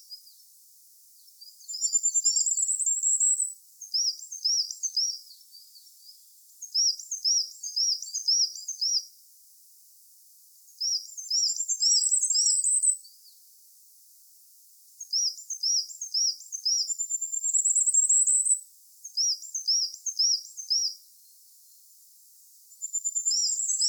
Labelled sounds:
Common Firecrest (Regulus ignicapilla)
- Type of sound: song